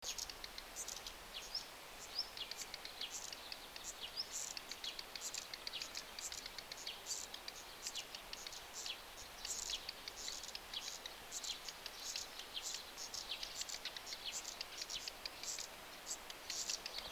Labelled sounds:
Black Redstart (Phoenicurus ochruros)
- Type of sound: alarm call
- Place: Balatonlelle, Fonyódi, Somogy County, Hungary
- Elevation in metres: 10
- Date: 2018-05-21 11:00